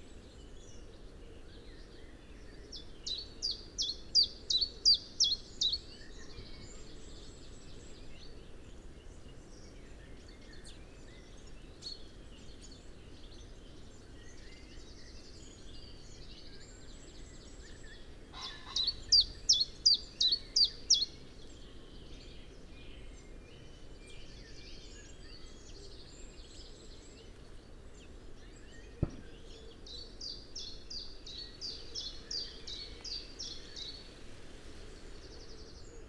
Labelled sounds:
Common Chiffchaff (Phylloscopus collybita)
- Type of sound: song